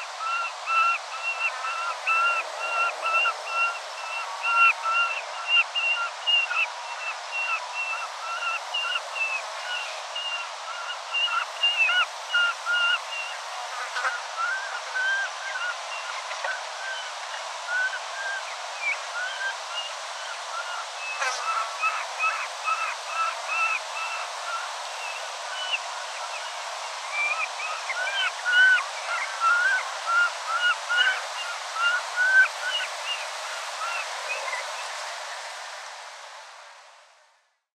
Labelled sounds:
Black Falcon (Falco subniger)
- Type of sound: call